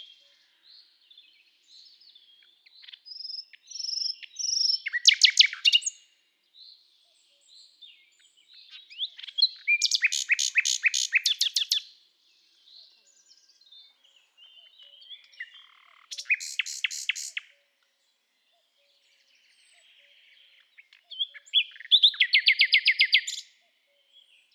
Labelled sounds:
Common Nightingale (Luscinia megarhynchos)
- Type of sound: song